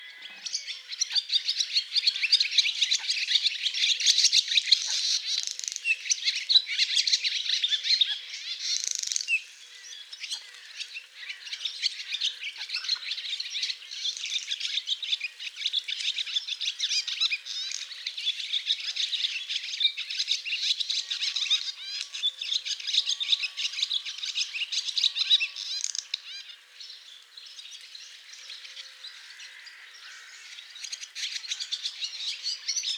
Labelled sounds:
Barn Swallow (Hirundo rustica)
- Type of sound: call, song
- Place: Rogliano, Haute-Corse, Corse, France
- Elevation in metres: 0
- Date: 2019-04-12 07:00